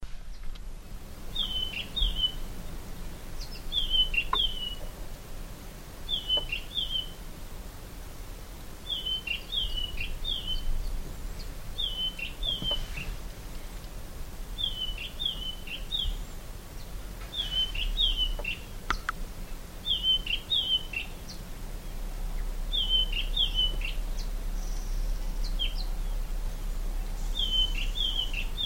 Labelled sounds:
White-browed Scrub Robin (Cercotrichas leucophrys)
- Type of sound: call
- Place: Camdeboo National Park (near Graaff-Reinet), Western District, Eastern Cape, South Africa
- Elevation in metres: 800
- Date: 2014-09-11 15:30